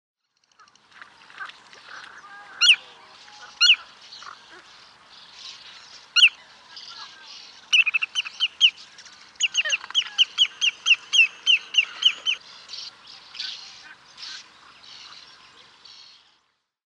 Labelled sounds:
Marsh Sandpiper (Tringa stagnatilis)
- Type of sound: call
- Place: Lake Awassa, Ethiopia
- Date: 2015-12-16 18:00